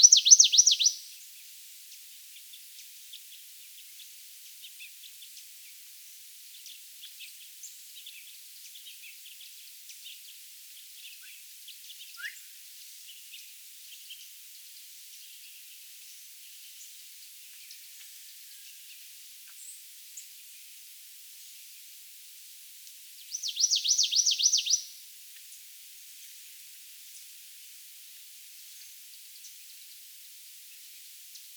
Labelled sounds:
Hooded Yellowthroat (Geothlypis nelsoni)
- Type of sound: song